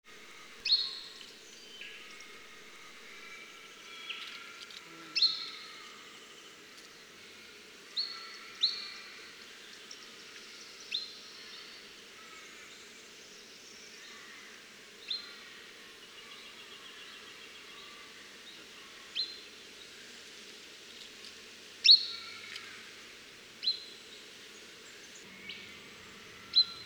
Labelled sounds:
White-throated Treecreeper (Cormobates leucophaea)
- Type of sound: call, song
- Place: Gulpa Forest, Deniliquin NSW, Australia
- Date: 2011-12-20 10:54
- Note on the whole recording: Song at end